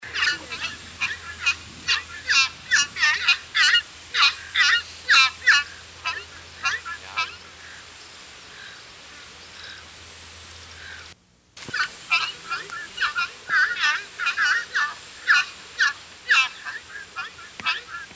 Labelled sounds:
Horned Screamer (Anhima cornuta)
- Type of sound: calls
- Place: Guayas: Laguna El Canclón, Ecuador
- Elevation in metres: 10
- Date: 1993-11-15 12:45